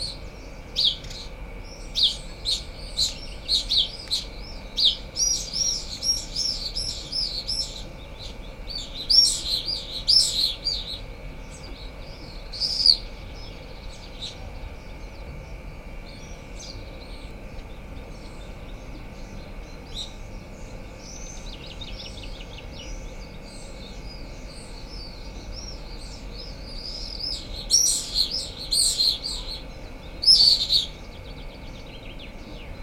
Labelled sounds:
Pallid Swift (Apus pallidus)